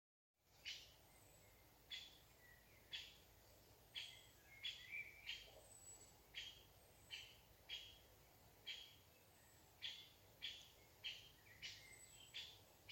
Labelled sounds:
Great Spotted Woodpecker (Dendrocopos major)
- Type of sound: alarm call, call
- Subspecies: pinetorum
- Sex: male
- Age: adult
- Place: Gmina Chrzanów (near Płaza), Powiat chrzanowski, Małopolskie, Poland
- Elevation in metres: 360
- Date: 2021-05-23 16:11
- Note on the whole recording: habitat: mixed forest